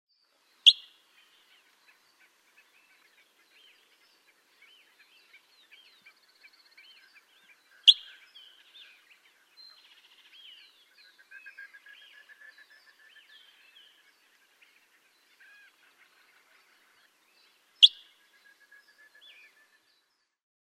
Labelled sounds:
Great Shrike-Tyrant (Agriornis lividus)
- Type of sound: call
- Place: Laguna Sofia, Puerto Natales, XII Región, Chile
- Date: 2018-12-13 08:30